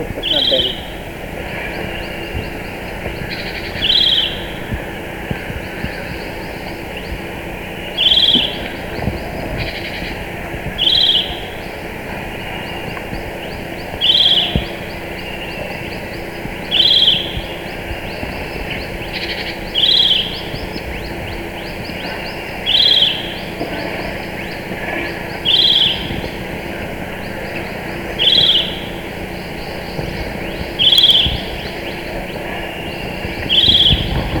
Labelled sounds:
Chestnut-bellied Nuthatch (Sitta cinnamoventris)
- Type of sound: song?
- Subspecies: almorae
- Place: Royal Chitwan NP, Temple Tiger Lodge, Nepal
- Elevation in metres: 160
- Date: 1999-03-18